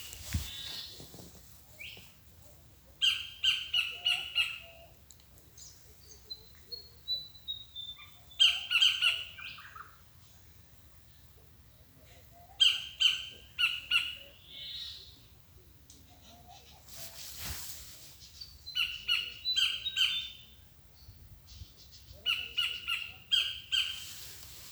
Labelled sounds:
Torresian Kingfisher (Todiramphus sordidus)
- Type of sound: call